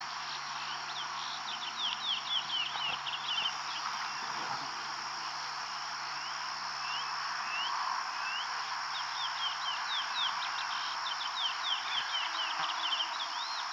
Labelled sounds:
White-bellied Seedeater (Sporophila leucoptera)
- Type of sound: song
- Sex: male
- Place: Três Rios, Rio de Janeiro, Brazil
- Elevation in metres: 320
- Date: 2011-01-07 18:10